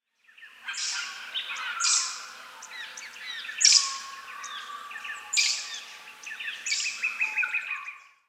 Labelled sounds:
Little Lorikeet (Parvipsitta pusilla)
- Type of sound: flight call
- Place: Capertee National Park, NSW, Australia
- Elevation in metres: 440
- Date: 2015-08-21 09:00